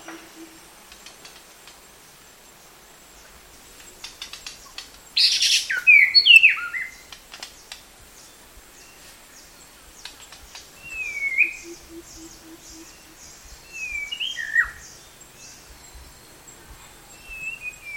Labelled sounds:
White-vented Shama (Copsychus niger)